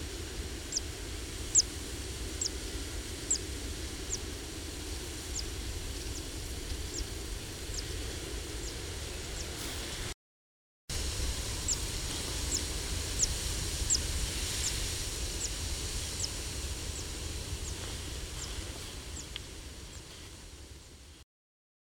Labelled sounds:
Zitting Cisticola (Cisticola juncidis)
- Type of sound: song